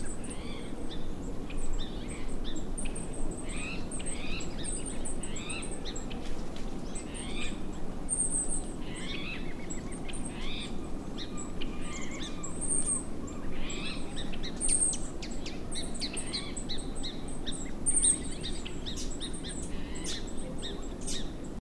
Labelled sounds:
Golden-crowned Kinglet (Regulus satrapa)